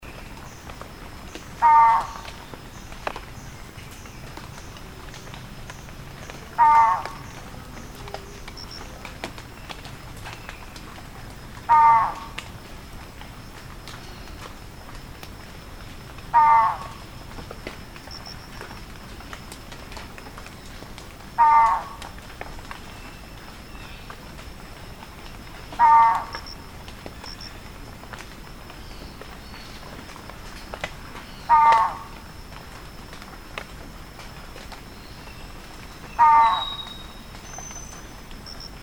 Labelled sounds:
Broad-billed Motmot (Electron platyrhynchum)
- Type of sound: song
- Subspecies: platyrhynchum
- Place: Pichincha: Río Guaycuyacu, Ecuador
- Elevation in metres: 500
- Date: 2016-11-04 06:54
- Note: In fruit orchard